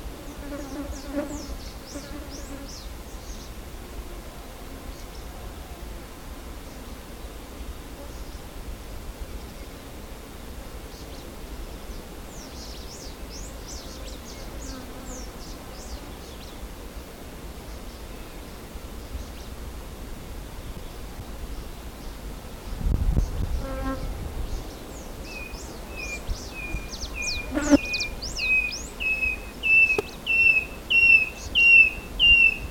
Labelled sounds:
Brushland Tinamou (Nothoprocta cinerascens)
- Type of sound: song